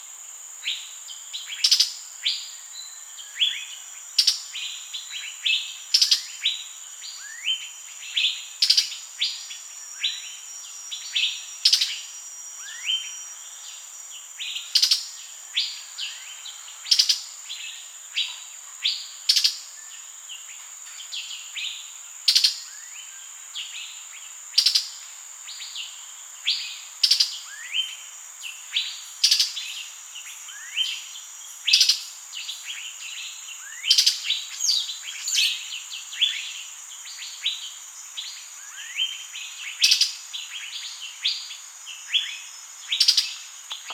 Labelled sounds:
Spectacled Spiderhunter (Arachnothera flavigaster)
- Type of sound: call